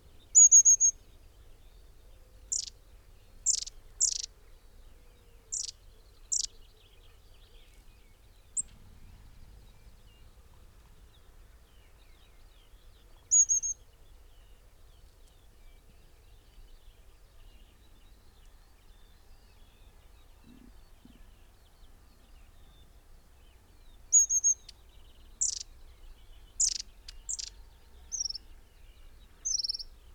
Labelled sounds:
Long-tailed Tit (Aegithalos caudatus)